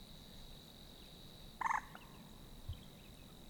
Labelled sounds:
Common Moorhen (Gallinula chloropus)
- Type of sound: call
- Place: Trunvel, Tréogat, Finistere, Brittany, France
- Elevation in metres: 0
- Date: 2022-03-04 20:23